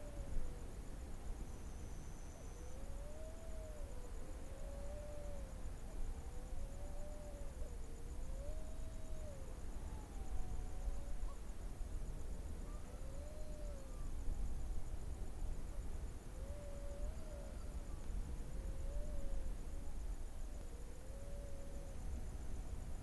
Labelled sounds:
Wedge-tailed Shearwater (Ardenna pacifica)
- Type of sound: song